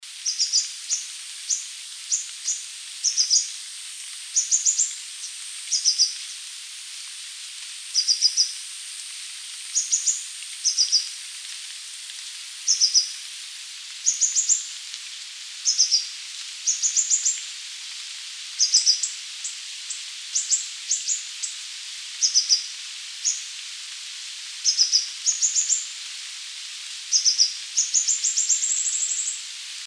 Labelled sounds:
Purple-throated Sunbird (Leptocoma sperata)
- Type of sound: call
- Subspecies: trochilus
- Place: Taft-Paranas Rd loop, Eastern Samar, Eastern Visayas, Philippines
- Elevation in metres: 130
- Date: 2020-02-21 10:25
- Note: Although not seen calling, this species was in the area when the recording was made and the calls seem to match some other recordings of it